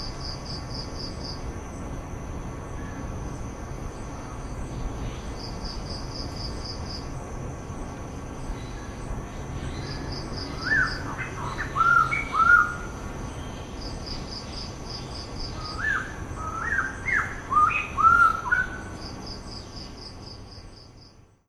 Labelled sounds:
White-crested Laughingthrush (Garrulax leucolophus)
- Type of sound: song